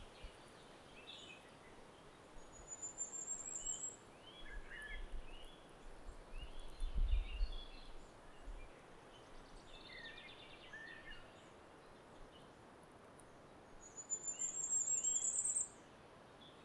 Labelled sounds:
Common Firecrest (Regulus ignicapilla)
- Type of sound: song
- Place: Gmina Białowieża, Hajnówka County, Podlaskie Voivodeship, Poland
- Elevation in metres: 170
- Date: 2019-05-06 12:00